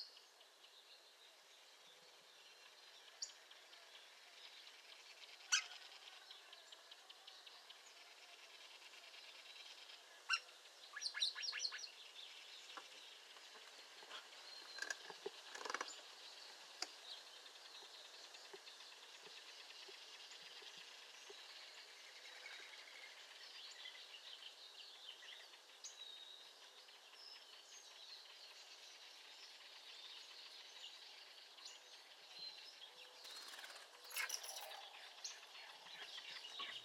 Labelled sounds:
Canyon Towhee (Melozone fusca)